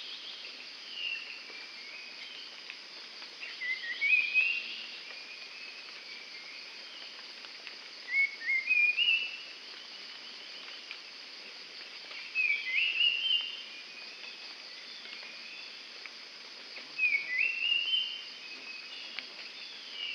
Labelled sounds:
Sulawesi Babbler (Pellorneum celebense)
- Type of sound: song